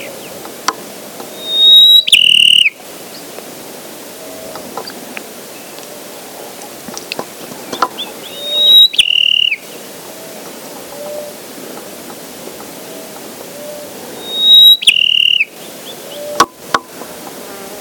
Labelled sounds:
African Rock Pipit (Anthus crenatus)
- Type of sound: song